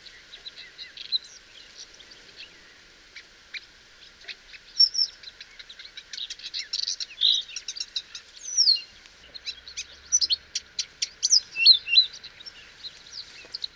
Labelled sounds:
Blyth's Reed Warbler (Acrocephalus dumetorum)
- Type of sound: song